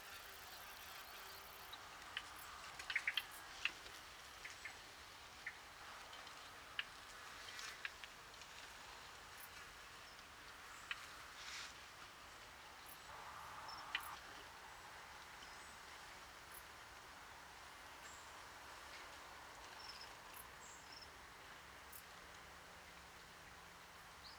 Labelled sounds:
Common Nightingale (Luscinia megarhynchos)
- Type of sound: call
- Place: Héliport CROSS Gris Nez (near Audinghen), Pas-de-Calais, Hauts-de-France, France
- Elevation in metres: 50
- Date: 2023-09-08 09:00